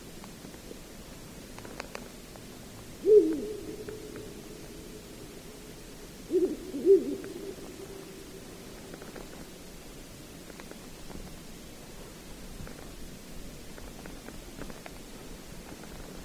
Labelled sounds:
Ural Owl (Strix uralensis)
- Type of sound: song